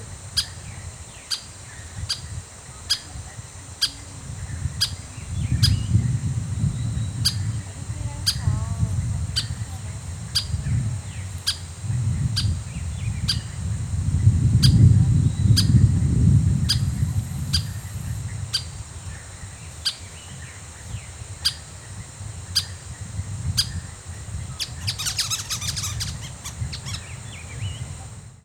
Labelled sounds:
Streaked Flycatcher (Myiodynastes maculatus)